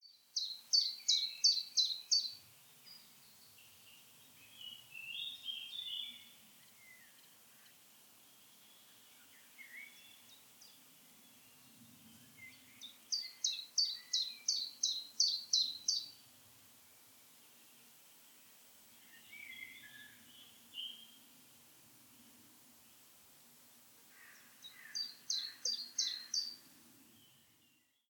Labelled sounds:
Common Chiffchaff (Phylloscopus collybita)
- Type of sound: song
- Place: East Northamptonshire District, Northamptonshire, England, United Kingdom
- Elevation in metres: 90
- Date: 2018-05-18 13:00
- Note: Chiffchaff singing within broadleaved woodland Recording enhanced with high pass filter, amplified and with noise-reduction. Recording made on Sennheiser MKE600 and Roland R-09HR